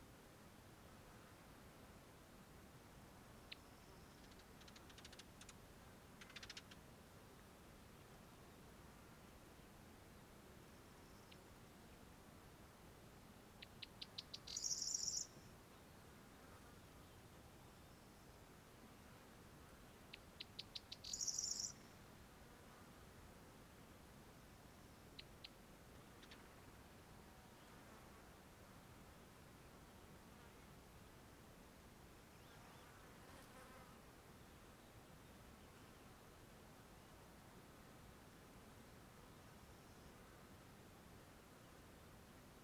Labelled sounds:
Corn Bunting (Emberiza calandra)
- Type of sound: song